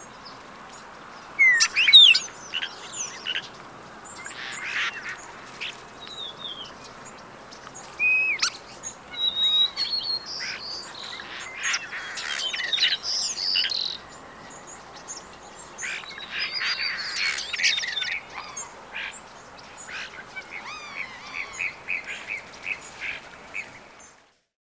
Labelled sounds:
Common Starling (Sturnus vulgaris)
- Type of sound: song